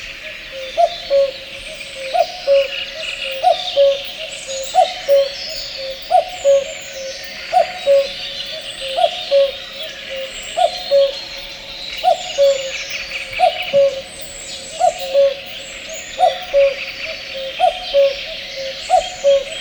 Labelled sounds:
Common Cuckoo (Cuculus canorus)
- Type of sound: call